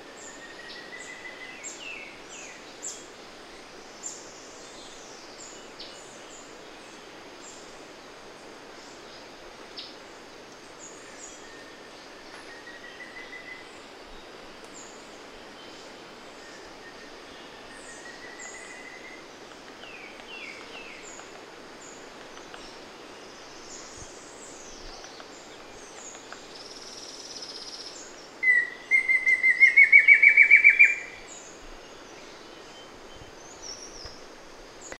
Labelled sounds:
Mayan Antthrush (Formicarius moniliger)
- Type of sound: song